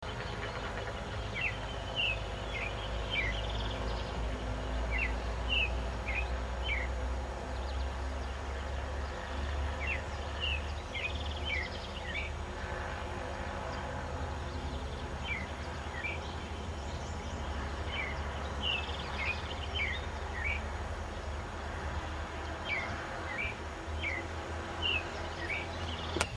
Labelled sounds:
Creamy-bellied Thrush (Turdus amaurochalinus)
- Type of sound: song
- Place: Minas, Uruguay
- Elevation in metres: 00
- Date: 2006-10-11 7:55